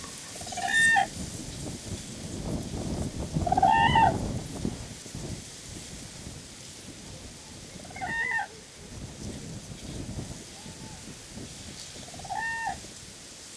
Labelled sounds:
Common Crane (Grus grus)
- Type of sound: flight call
- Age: adult
- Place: Landkreis Vorpommern-Greifswald (near Bugewitz), Mecklenburg-Vorpommern, Germany
- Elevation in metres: 0
- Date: 2020-12-06 10:00
- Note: single Crane calling in flight above me; MP3: 320kBps, NR 12dB Tascam DR-100MkIII + 40cm parabola